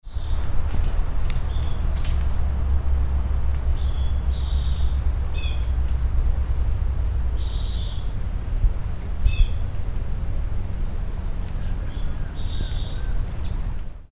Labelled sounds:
Golden-breasted Fruiteater (Pipreola aureopectus)
- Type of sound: call
- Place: Paso de Choroni, Aragua, Venezuela
- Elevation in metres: 2000
- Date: 2008-01-11 07:20